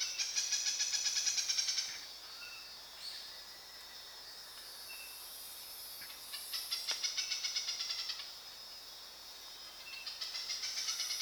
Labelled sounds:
Lineated Foliage-gleaner (Syndactyla subalaris)